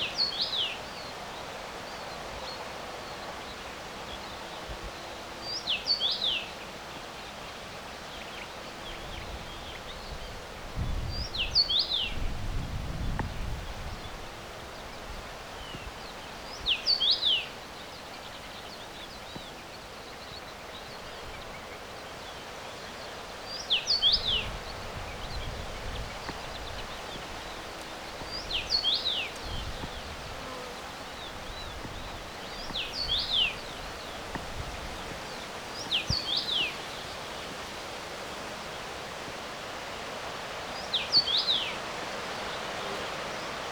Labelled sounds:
Common Rosefinch (Carpodacus erythrinus)
- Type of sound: song